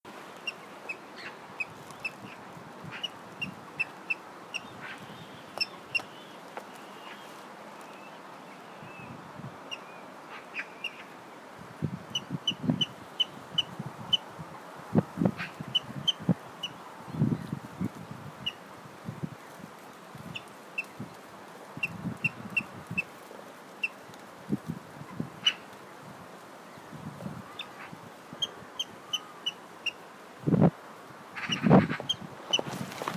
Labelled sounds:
Water Rail (Rallus aquaticus)
- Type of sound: call
- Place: Klingnauer Stausee, Switzerland
- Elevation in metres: 320
- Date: 2016-02-06 13:00